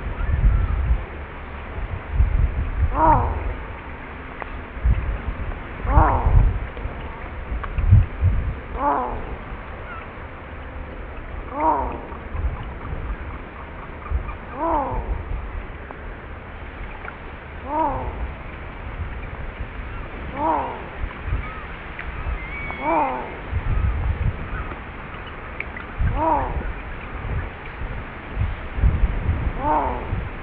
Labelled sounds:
Least Bittern (Ixobrychus exilis)
- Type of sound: call